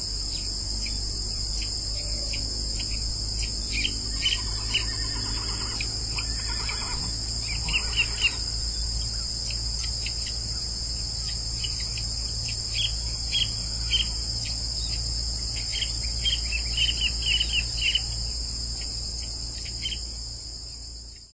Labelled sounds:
Orange-breasted Thornbird (Phacellodomus ferrugineigula)
- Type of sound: song